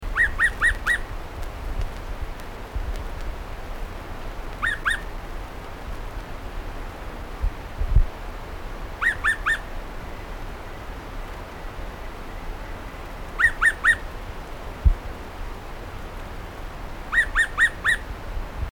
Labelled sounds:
Blackish Tapaculo (Scytalopus latrans)
- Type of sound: call
- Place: Reserva Tapichalaca, Valladolid, Zamora-Chinchipe, Ecuador
- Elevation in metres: 2500
- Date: 2005-04-05 15:00